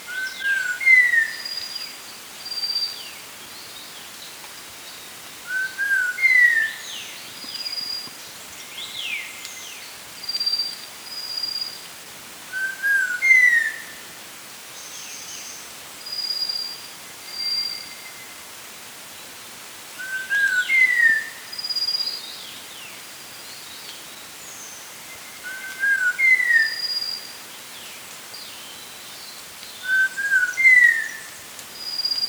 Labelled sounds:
Rusty Laughingthrush (Pterorhinus poecilorhynchus)
- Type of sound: song
- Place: 溪頭自然教育園區賞鳥步道, Nantou County, Taiwan
- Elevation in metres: 1200
- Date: 1983-03-31 10:00
- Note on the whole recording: One in dense undergrowth. Old broadleaf forest on steep slope